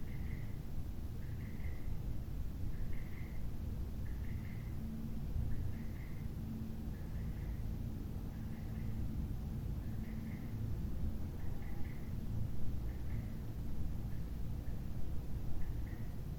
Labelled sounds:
Common Moorhen (Gallinula chloropus)
- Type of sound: alarm call